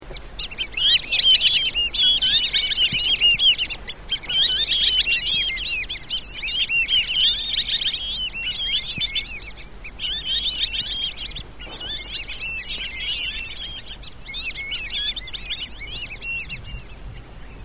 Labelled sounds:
Black-bellied Whistling Duck (Dendrocygna autumnalis)
- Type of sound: flight call
- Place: Guus Knijnenburg's Farm, Santa Cruz, Bolivia
- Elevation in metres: 275
- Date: 1994-02-14 18:00
- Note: Flock of about 15